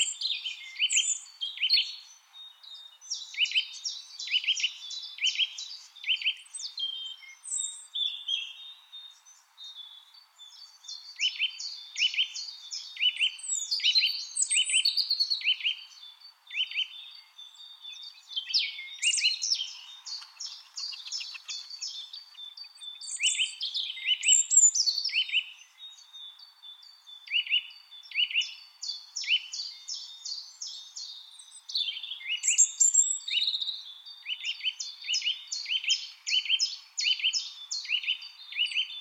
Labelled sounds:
Eurasian Nuthatch (Sitta europaea)